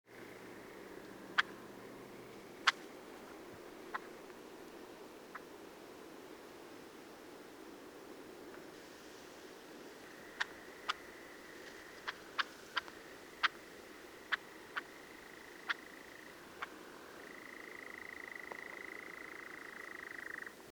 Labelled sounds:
European Nightjar (Caprimulgus europaeus)
- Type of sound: alarm call
- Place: Klevaberget, Mölltorp, Västergötland, Sweden
- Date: 2010-07-05 23:34
- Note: Alarm call from female